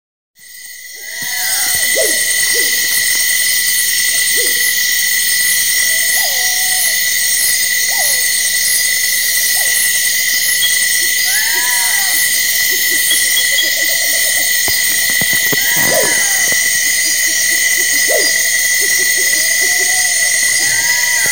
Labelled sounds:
Mottled Owl (Strix virgata)
- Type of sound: call, song
- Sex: female, male
- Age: juvenile
- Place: Near Lake Arenal, Alajuela, Costa Rica
- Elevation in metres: 600
- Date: 2016-10-04 22:30